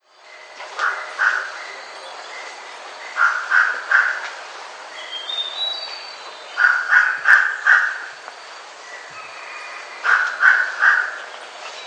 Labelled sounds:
Mountain Peacock-Pheasant (Polyplectron inopinatum)
- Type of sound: call
- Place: Bentong, Bentong, Pahang, Malaysia
- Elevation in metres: 900
- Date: 2019-07-26 10:00